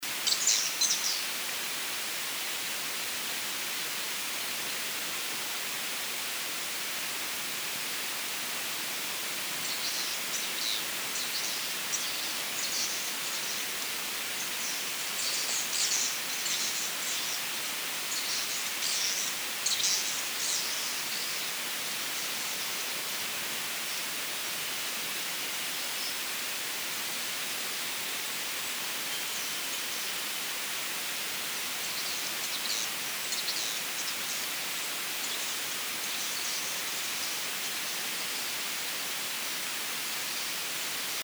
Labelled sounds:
Sulawesi Swiftlet (Aerodramus sororum)
- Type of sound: flight call
- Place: Wolo, Kolaka Regency, South East Sulawesi, Indonesia
- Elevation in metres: 2340
- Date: 2018-09-19 13:28